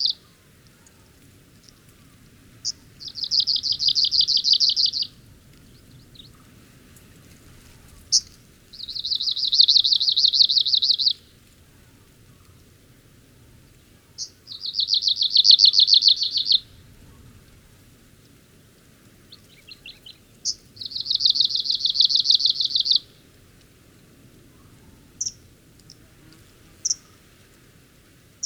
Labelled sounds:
Arctic Warbler (Phylloscopus borealis)
- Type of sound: song